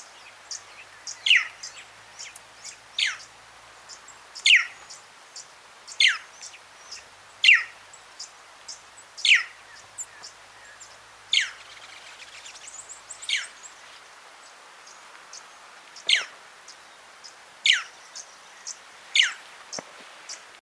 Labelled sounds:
Tawny Antpitta (Grallaria quitensis)
- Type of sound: call